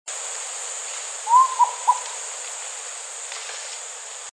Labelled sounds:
Dusky Pigeon (Patagioenas goodsoni)
- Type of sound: song
- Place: Playa de Oro, Esmeraldas Province, Ecuador
- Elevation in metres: 160
- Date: 2001-04-11 00:00